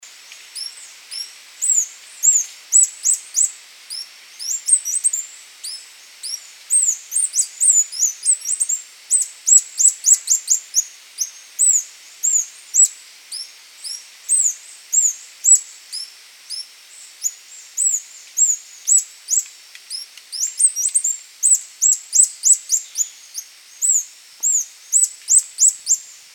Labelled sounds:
Reddish Hermit (Phaethornis ruber)
- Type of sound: lekking
- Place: Michelin forest reserve, Ituberá, BA, Brazil
- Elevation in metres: 300
- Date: 2007-09-28 13:05